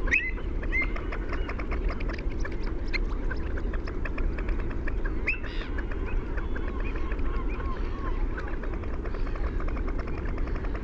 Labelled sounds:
Pied Avocet (Recurvirostra avosetta)
- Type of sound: call